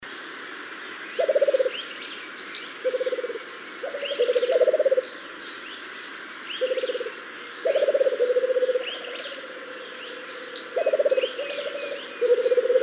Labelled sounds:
Rufous-capped Motmot (Baryphthengus ruficapillus)
- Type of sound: song
- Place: Parque do Zizo, Sao Paulo state, Brazil
- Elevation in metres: 700
- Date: 2006-11-05 05:04
- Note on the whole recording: Beside pousada - edge of humid forest - just getting light - several birds in canopy